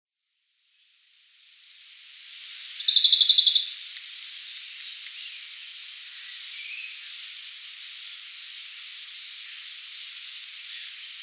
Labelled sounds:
Western Bonelli's Warbler (Phylloscopus bonelli)
- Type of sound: song
- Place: Westervoort, Netherlands
- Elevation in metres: 10
- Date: 2012-05-02 12:00